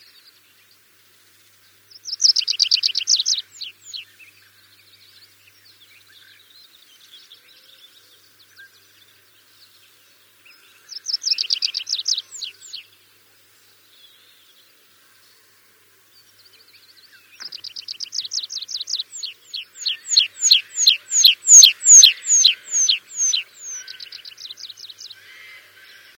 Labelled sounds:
Tree Pipit (Anthus trivialis)
- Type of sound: song